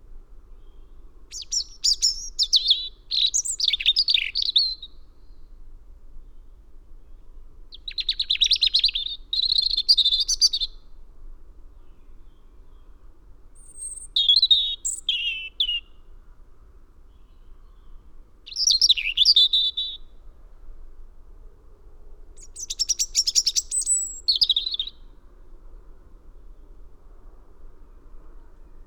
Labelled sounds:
European Robin (Erithacus rubecula)
- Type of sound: song